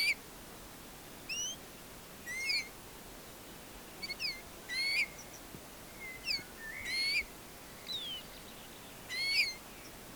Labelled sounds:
Azores Bullfinch (Pyrrhula murina)
- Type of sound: call